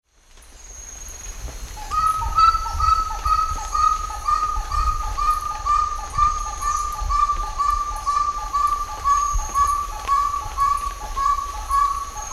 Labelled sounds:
Rufous-fronted Wood Quail (Odontophorus erythrops)
- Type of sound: alarm call, song
- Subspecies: parambae
- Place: Esmeraldas: Playa de Oro, village and vicinity, Río Santiago, Ecuador
- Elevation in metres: 250
- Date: 1999-10-17
- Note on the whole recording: Moore et al. 2013: Bird Sounds of Ecuador DVD 2 coveys